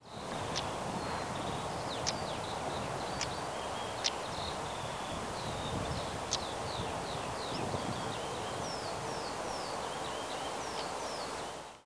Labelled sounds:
European Stonechat (Saxicola rubicola)
- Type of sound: call
- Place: Asse, Vlaams-Brabant, Vlaanderen, Belgium
- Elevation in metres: 60
- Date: 2020-05-30 09:52
- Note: Editing: amplify +10db calling close to nest site